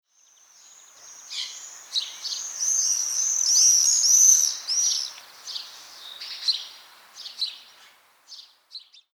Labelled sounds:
Common Swift (Apus apus)
- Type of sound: flight call
- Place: Walheim, Baden-Württemberg, Germany
- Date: 2014-06-16
- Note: Early morning in village. 8 Swifts in low flight